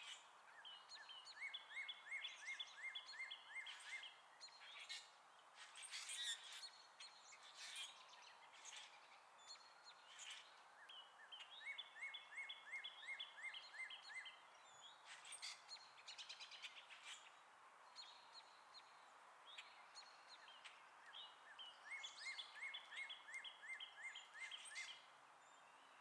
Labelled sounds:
Common Grackle (Quiscalus quiscula)
- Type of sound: call